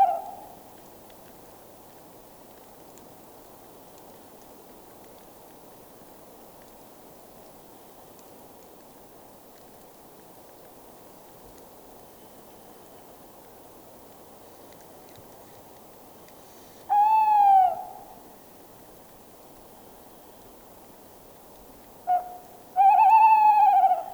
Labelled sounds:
Tawny Owl (Strix aluco)
- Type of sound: call